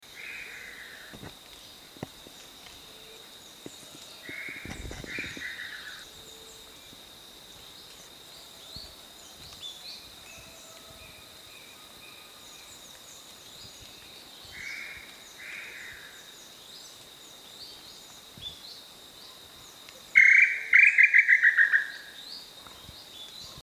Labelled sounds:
Tataupa Tinamou (Crypturellus tataupa)
- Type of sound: song
- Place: Viçosa, Minas Gerais, Brazil
- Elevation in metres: 800
- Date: 2013-02-23 07:00